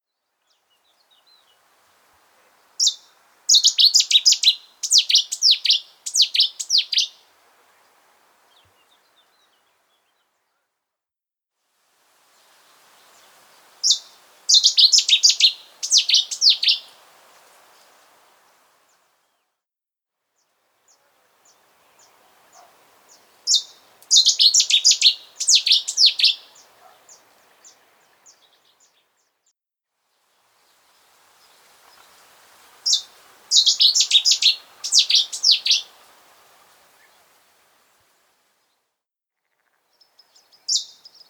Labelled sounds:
Cetti's Warbler (Cettia cetti)
- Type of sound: song
- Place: Sentina Natural Regional Reserve, San Benedetto del Tronto, AP, Italy
- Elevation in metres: 0
- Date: 2017-05-01 10:00
- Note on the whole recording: This is a collection of six bursts of the same bird, passing and singing in the same place every ten minutes or so, from 9.45am to 10.30 am